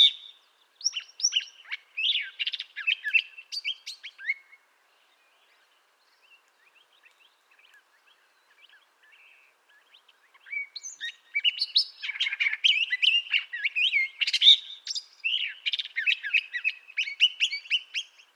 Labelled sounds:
Curve-billed Thrasher (Toxostoma curvirostre)